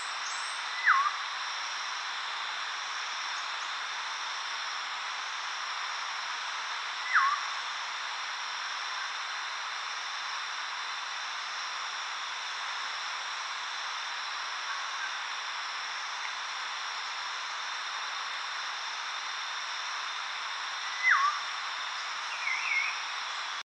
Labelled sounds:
Philippine Oriole (Oriolus steerii)
- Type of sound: song